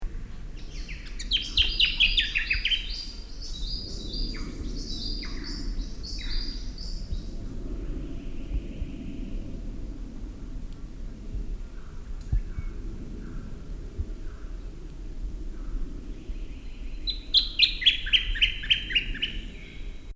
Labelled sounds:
Yellow-faced Honeyeater (Caligavis chrysops)
- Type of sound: song
- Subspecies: chrysops
- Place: Mogo Creek, Yengo National Park, New South Wales, Australia
- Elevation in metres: 240